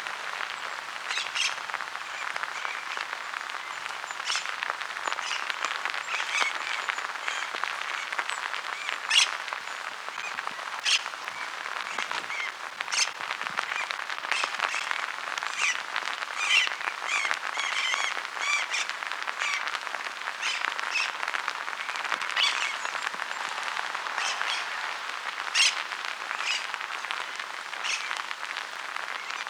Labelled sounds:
Austral Parakeet (Enicognathus ferrugineus)
- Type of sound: call, flight call
- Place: Rio Maule, San Clemente, Talca, Chile
- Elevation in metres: 450
- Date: 2022-07-13 14:00